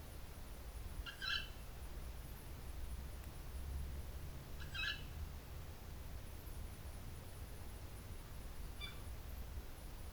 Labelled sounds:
Tawny Owl (Strix aluco)
- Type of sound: begging call